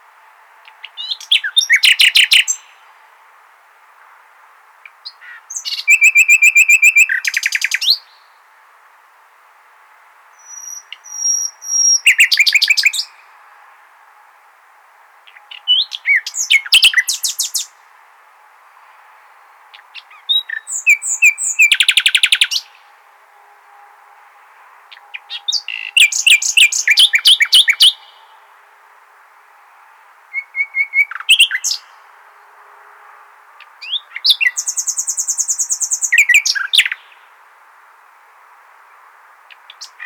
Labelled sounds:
Common Nightingale (Luscinia megarhynchos)
- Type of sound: song